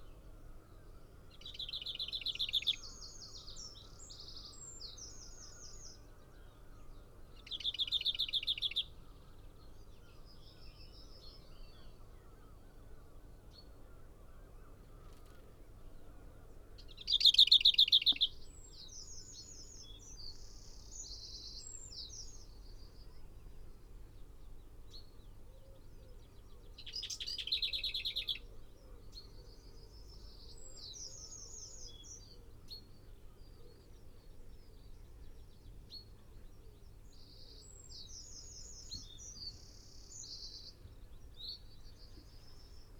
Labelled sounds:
Lesser Whitethroat (Curruca curruca)